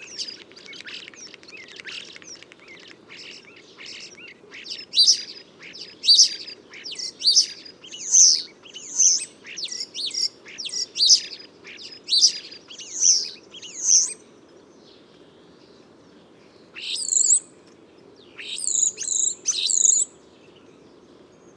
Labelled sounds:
Common Starling (Sturnus vulgaris)
- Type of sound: song